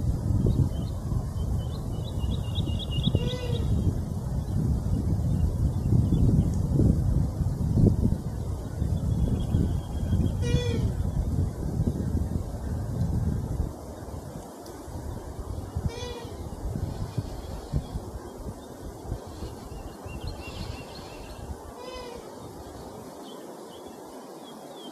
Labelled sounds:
Long-eared Owl (Asio otus)
- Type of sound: call